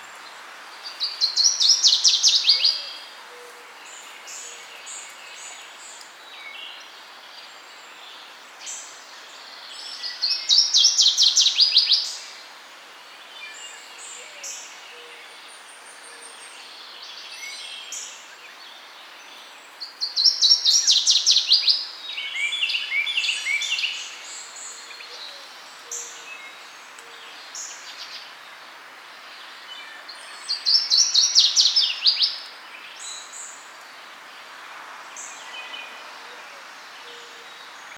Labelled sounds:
Northern Waterthrush (Parkesia noveboracensis)